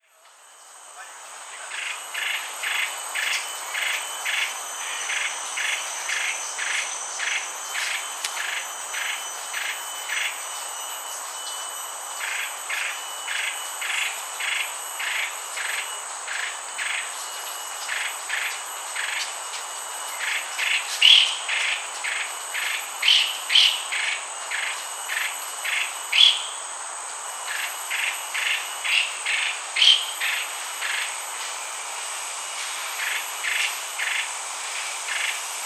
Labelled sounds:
Asian Red-eyed Bulbul (Pycnonotus brunneus)
- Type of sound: call
- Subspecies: brunneus
- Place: Dairy Farm Nature Park, Singapore
- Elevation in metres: 50
- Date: 2020-06-27 08:30